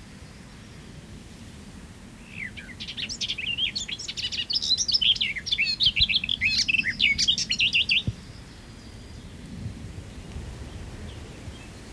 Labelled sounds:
Garden Warbler (Sylvia borin)
- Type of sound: song